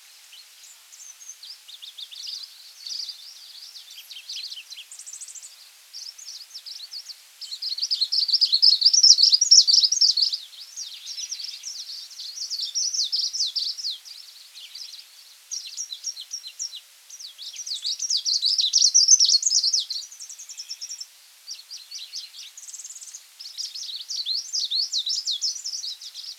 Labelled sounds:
Two-barred Warbler (Phylloscopus plumbeitarsus)